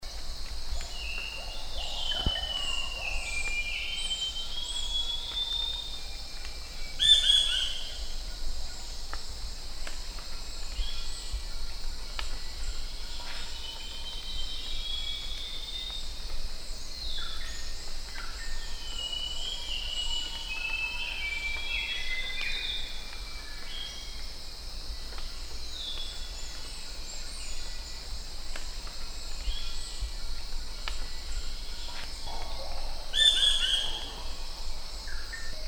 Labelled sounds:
Crimson-winged Woodpecker (Picus puniceus)
- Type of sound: song
- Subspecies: observandus
- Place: Ulu Mudah, Kedah (nr Earth Lodge), Malaysia
- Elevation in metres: 120
- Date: 2011-11-14 07:00